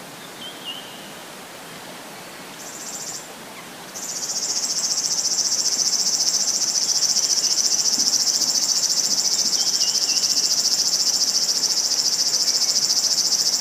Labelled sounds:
River Warbler (Locustella fluviatilis)
- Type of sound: song
- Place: Allsta, Sundsvall, Västernorrlands län, Sweden
- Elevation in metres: 40
- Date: 2015-06-13 21:30